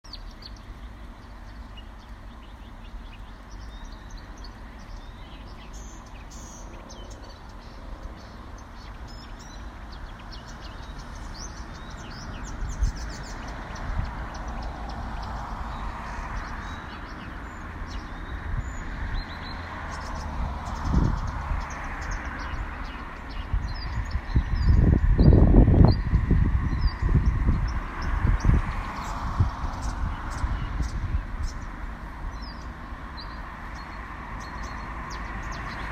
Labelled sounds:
Marsh Warbler (Acrocephalus palustris)